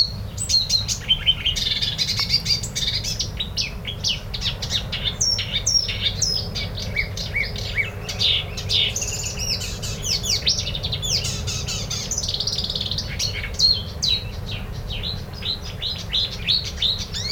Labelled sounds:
Marsh Warbler (Acrocephalus palustris)
- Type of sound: song